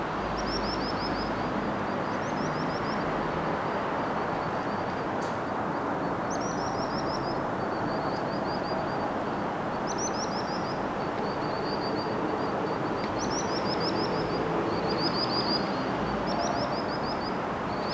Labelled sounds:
Common Sandpiper (Actitis hypoleucos)
- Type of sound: nocturnal flight call
- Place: Savigny-sur-Orge, Essonne, Île-de-France, France
- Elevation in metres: 50
- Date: 2020-08-11 03:14
- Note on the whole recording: 4 birds during nocturnal migration at 3h14. South direction